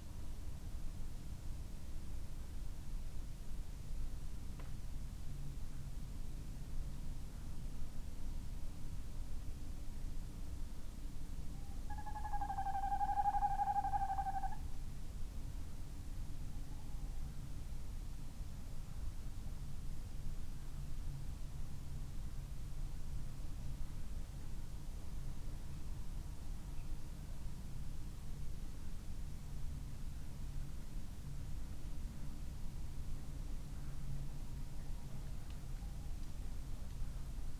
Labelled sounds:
Tawny Owl (Strix aluco)
- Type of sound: call